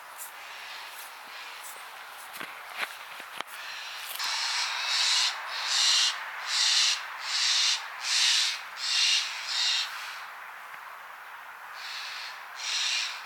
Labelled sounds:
Steller's Jay (Cyanocitta stelleri)
- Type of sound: call
- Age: adult
- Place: Swan Lake, Victoria, Vancouver Island, BC, Canada
- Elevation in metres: 10
- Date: 2021-11-22 14:30
- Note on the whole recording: Three individuals calling from top portions of tall evergreen trees on eastern side of Swan Lake